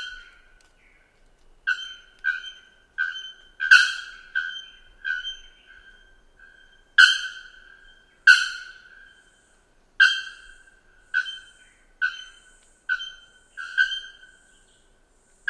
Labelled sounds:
Bare-throated Bellbird (Procnias nudicollis)
- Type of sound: song